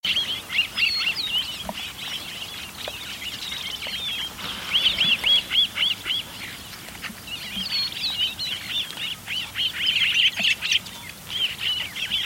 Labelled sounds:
Pied Starling (Lamprotornis bicolor)
- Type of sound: call
- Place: Port Elizabeth, Port Elizabeth, Eastern Cape, South Africa
- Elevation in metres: 10
- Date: 2015-08-31 04:00
- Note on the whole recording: A flock of birds seen feeding in short grass in a field on a rainy day